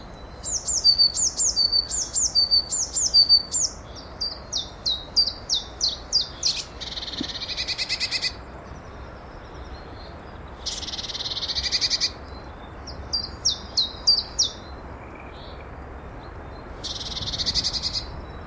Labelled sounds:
Eurasian Blue Tit (Cyanistes caeruleus)
- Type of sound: call, song
- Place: Berlin, Berlin, Germany
- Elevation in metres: 70
- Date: 2008-04-30 00:00